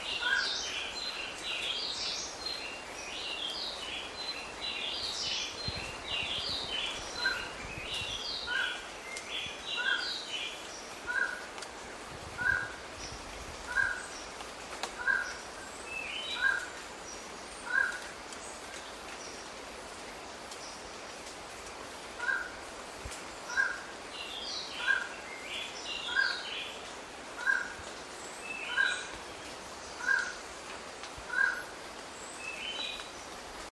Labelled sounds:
Highland Tinamou (Nothocercus bonapartei)
- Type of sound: song